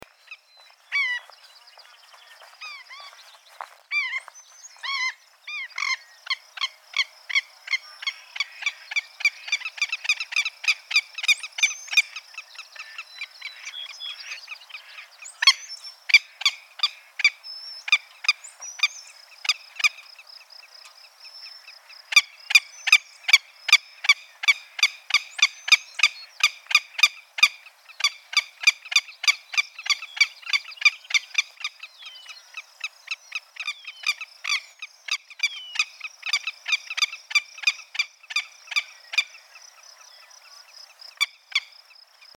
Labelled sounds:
Willet (Tringa semipalmata)
- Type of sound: call
- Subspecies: inornata
- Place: Kidder County, North Dakota, United States
- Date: 2007-06-14 17:45